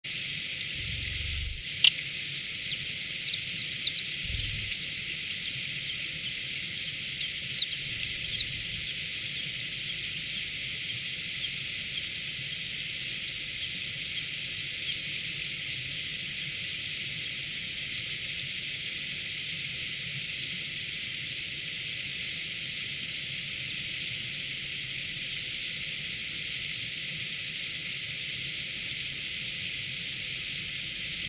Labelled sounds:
White-throated Dipper (Cinclus cinclus)
- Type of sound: begging call, call
- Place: Selva de Irati, Spain
- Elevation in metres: 800
- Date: 2017-04-28